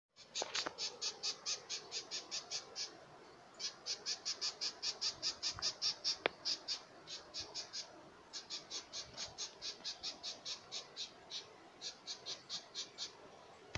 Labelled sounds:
White-eyed Vireo (Vireo griseus)
- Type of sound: call
- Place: La Isleta Grande, Coatepec, Veracruz, Mexico
- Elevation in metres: 850
- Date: 2018-01-01 15:30